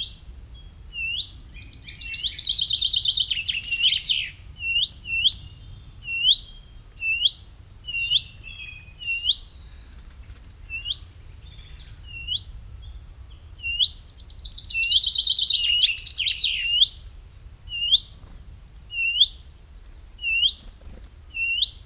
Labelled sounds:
Willow Warbler (Phylloscopus trochilus)